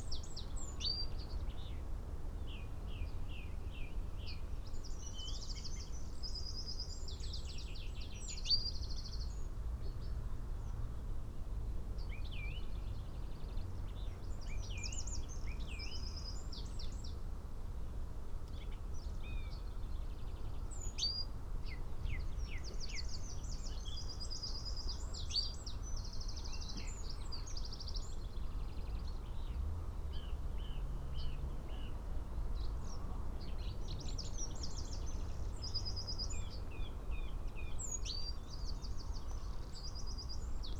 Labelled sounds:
Great Tit (Parus major)